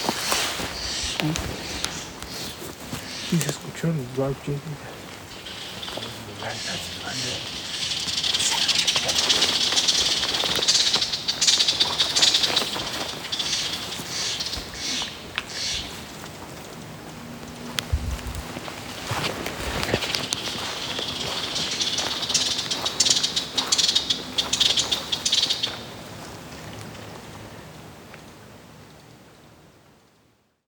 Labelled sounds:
Grey-barred Wren (Campylorhynchus megalopterus)
- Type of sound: call